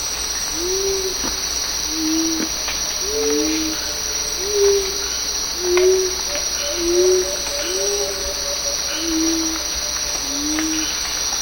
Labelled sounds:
Black-faced Coucal (Centropus melanops)
- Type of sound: call
- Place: PICOP, Bislig, Mindanao, Philippines
- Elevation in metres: 160
- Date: 2015-01-24 10:30